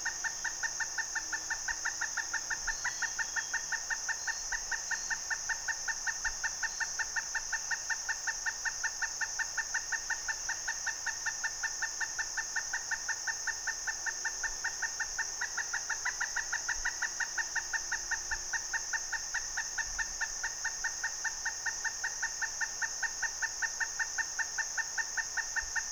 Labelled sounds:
Pileated Woodpecker (Dryocopus pileatus)
- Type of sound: call